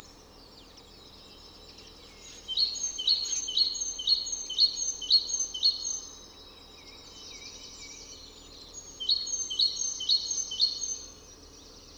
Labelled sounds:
Great Tit (Parus major)
- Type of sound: song
- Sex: male
- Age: adult
- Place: Rosslare Harbour, Wexford, County Wexford, Ireland
- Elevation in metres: 20
- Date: 2024-04-20 07:00